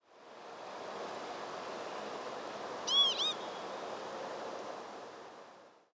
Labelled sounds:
Northern Lapwing (Vanellus vanellus)
- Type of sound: nocturnal flight call
- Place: Tarnos, Landes, Nouvelle-Aquitaine, France
- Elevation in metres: 40
- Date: 2021-10-08 05:47
- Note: filters used : high pass, fade in, fade out